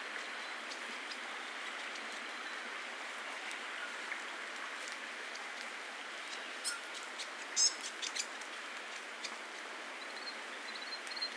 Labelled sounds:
New Zealand Fantail (Rhipidura fuliginosa)
- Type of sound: song